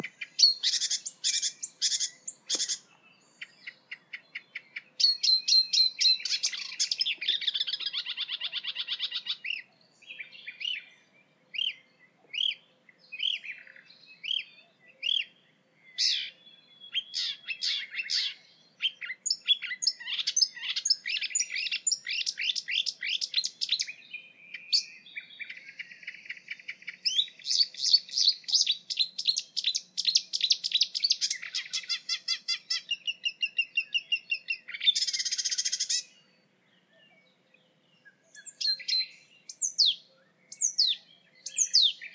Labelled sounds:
Marsh Warbler (Acrocephalus palustris)
- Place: Dahme-Spreewald (near Heidesee), Brandenburg, Germany
- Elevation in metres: 40
- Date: 2022-06-02 03:58